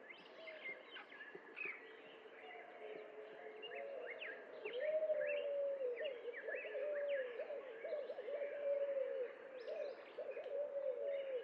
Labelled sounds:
Red-billed Pigeon (Patagioenas flavirostris)
- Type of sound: song